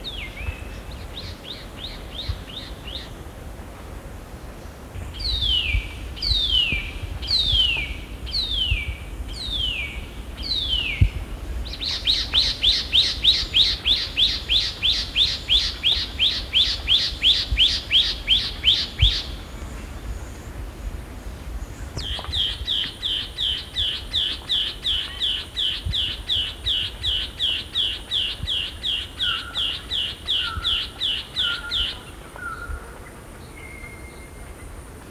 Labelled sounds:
Makira Cicadabird (Edolisoma salomonis)